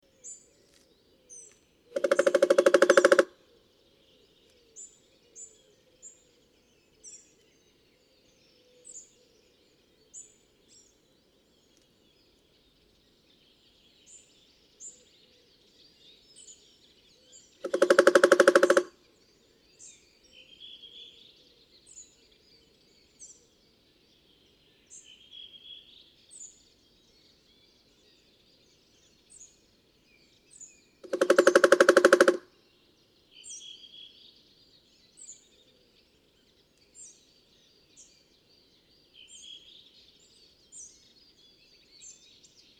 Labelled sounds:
Eurasian Three-toed Woodpecker (Picoides tridactylus)
- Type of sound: drumming
- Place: Edsta, Hudiksvall County, Gävleborgs län, Sweden
- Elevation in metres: 60
- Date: 2021-05-19 05:36